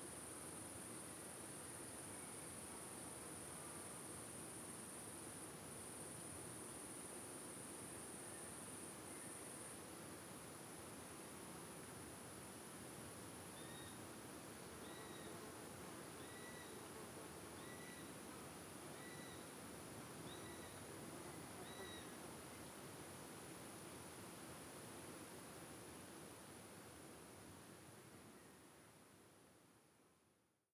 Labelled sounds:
Eurasian Sparrowhawk (Accipiter nisus)
- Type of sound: call